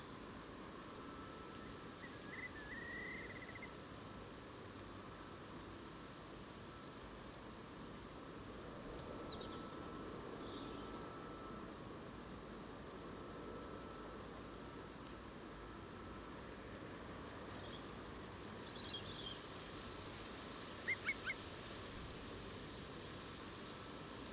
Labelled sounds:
Eurasian Whimbrel (Numenius phaeopus)
- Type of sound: flight call, nocturnal flight call, song
- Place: Chesterton, Cambridge, United Kingdom
- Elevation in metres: 10
- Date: 2020-04-27 01:14
- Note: Passive recording of nocturnal flight calls - Whimbrel including partial song phrase